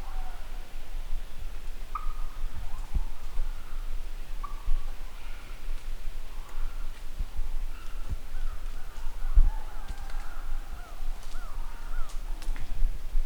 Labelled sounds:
Wild Turkey (Meleagris gallopavo)
- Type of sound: call